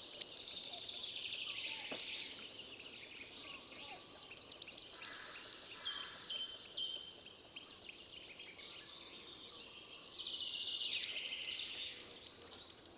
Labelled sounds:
Eurasian Blue Tit (Cyanistes caeruleus)
- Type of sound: song